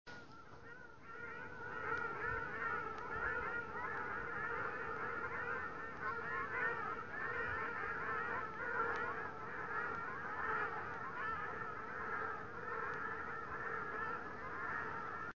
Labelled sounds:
Ruddy Shelduck (Tadorna ferruginea)
- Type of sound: flight call
- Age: adult
- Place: Central District (near Taremazd), Arak County, Markazi Province, Iran
- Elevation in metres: 1700
- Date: 2021-02-26 12:30